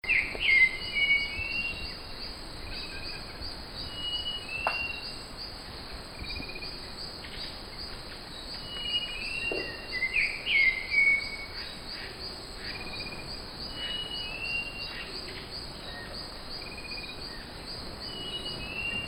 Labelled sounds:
Red-crowned Ant Tanager (Habia rubica)
- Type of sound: song
- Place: Machadinho d'Oeste, Rondônia, Brazil
- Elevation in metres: 90
- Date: 2014-02-09 10:00